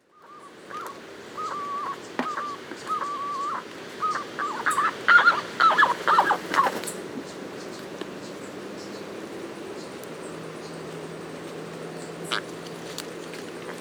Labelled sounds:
Andean Guan (Penelope montagnii)
- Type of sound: call
- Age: adult
- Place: Huembo, Amazonas, Peru
- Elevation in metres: 2100
- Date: 2022-11-16 12:30